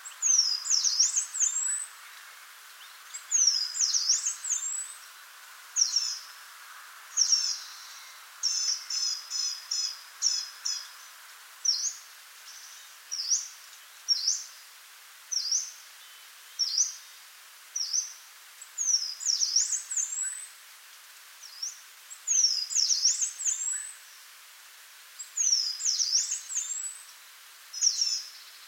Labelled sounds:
Yellow-browed Warbler (Phylloscopus inornatus)